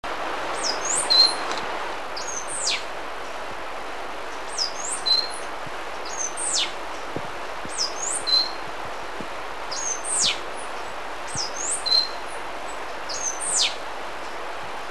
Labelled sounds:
Grey-browed Brushfinch (Arremon assimilis)
- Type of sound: song
- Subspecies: poliophrys
- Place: Bosque Huaylaspampa, Cordillera Carpish, Huanuco, Peru
- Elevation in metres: 2750
- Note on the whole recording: score for repetitive pattern. note how the pattern changes after 1 minute. some weak high notes possibly of second bird?